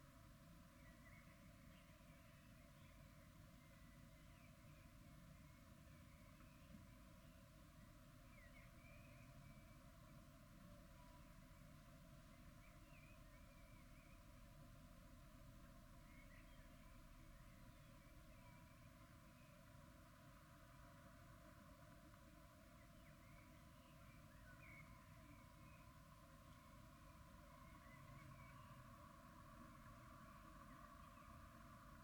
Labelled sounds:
Common Blackbird (Turdus merula)